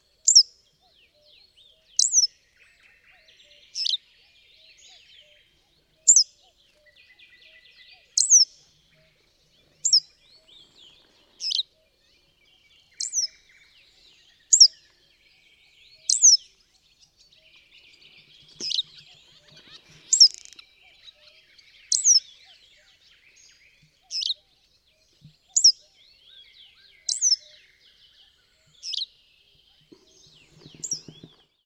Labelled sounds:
Western Yellow Wagtail (Motacilla flava)
- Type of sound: subsong